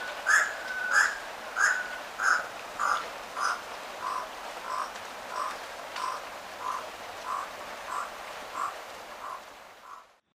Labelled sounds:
Crimson-rumped Toucanet (Aulacorhynchus haematopygus)
- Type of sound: song